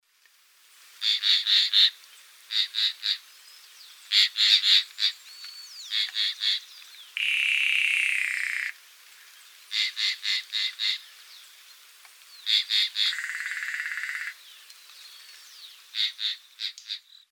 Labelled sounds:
Inca Jay (Cyanocorax yncas)
- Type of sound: call
- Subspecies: yncas
- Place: Napo: 'Cabañas San Isidro', 1-2 km SW Cosanga, Ecuador
- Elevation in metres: 2050